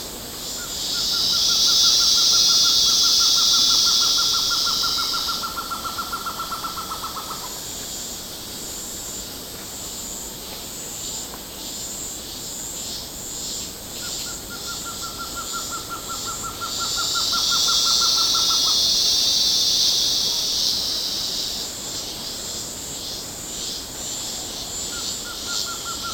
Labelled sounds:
White-tailed Trogon (Trogon chionurus)
- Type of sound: song